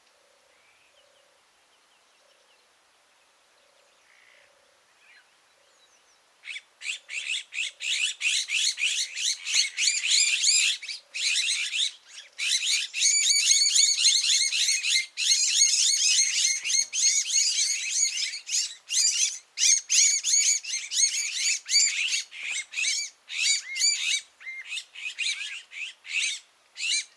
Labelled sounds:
Iberian Magpie (Cyanopica cooki)